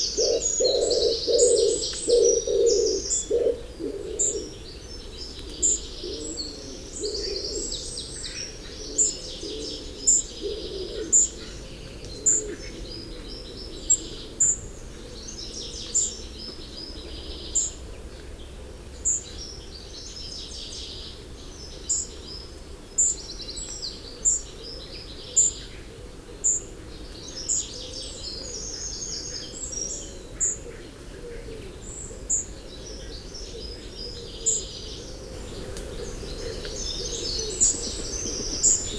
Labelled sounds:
Spotted Flycatcher (Muscicapa striata)
- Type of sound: begging call